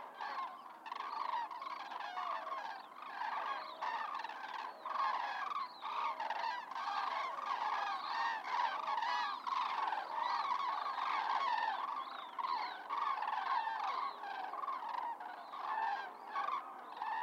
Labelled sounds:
Common Crane (Grus grus)